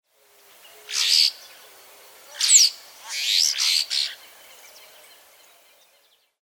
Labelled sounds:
Screaming Cowbird (Molothrus rufoaxillaris)
- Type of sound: song
- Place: Saladillo-La Rinconada, Buenos Aires, Argentina
- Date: 2004-07-20